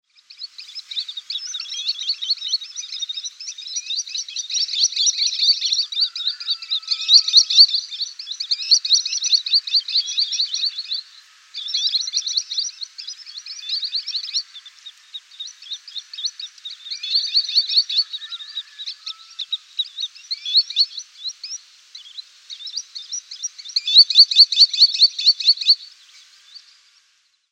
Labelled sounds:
Green Sandpiper (Tringa ochropus)
- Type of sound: flight call
- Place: Cantley, United Kingdom
- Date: 2007-08-26